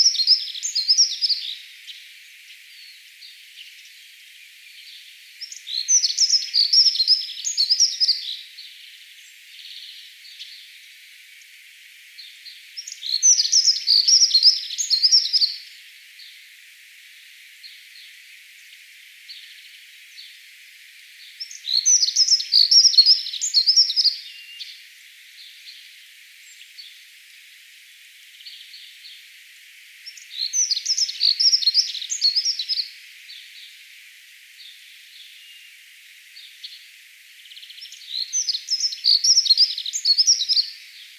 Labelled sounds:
Dunnock (Prunella modularis)
- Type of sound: song